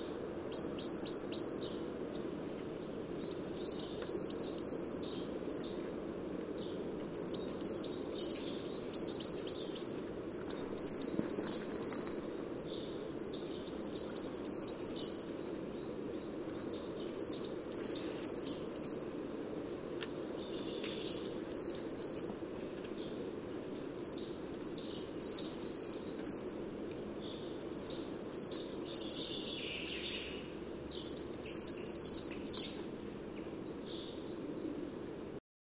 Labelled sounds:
Coal Tit (Periparus ater)
- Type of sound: song